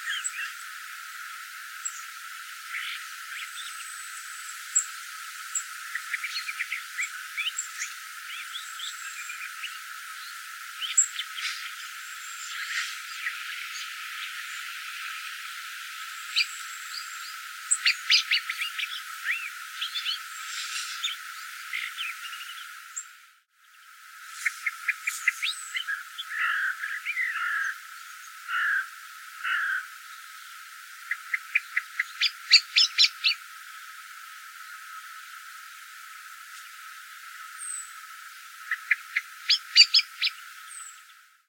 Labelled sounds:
Common Blackbird (Turdus merula)
- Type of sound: subsong